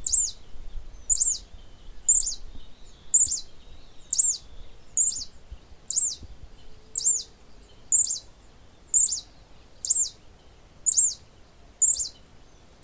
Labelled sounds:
Broad-tipped Hermit (Anopetia gounellei)
- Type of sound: song